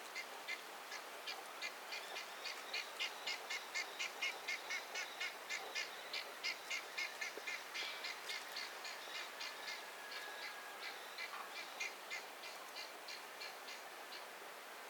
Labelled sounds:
Helmeted Guineafowl (Numida meleagris)
- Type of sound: call
- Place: Cachaco, Ribeira Brava, Cape Verde
- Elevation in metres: 800
- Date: 2022-03-08 10:00